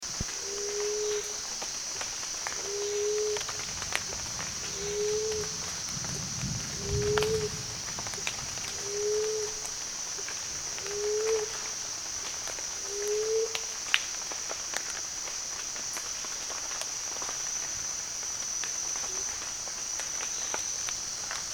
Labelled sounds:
Common Emerald Dove (Chalcophaps indica)
- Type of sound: song
- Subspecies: indica
- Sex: male
- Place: Pahang; Deerland, Malaysia
- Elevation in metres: 40
- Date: 2009-11-14 08:40
- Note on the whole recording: Singing from a large branch about 8m off the ground in the lower subcanopy. XC96114